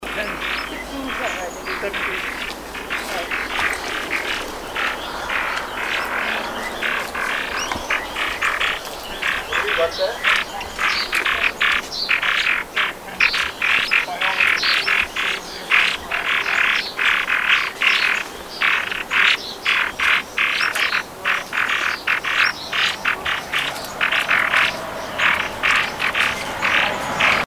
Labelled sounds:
Chestnut-crowned Laughingthrush (Trochalopteron erythrocephalum)
- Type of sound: call
- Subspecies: nigrimentum
- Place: Trongsa, Trongsa, Bhutan
- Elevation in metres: 2200
- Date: 2012-11-10 16:30
- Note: Just outside of town in an open area of brush, several birds moving furtively through the undergrowth calling like this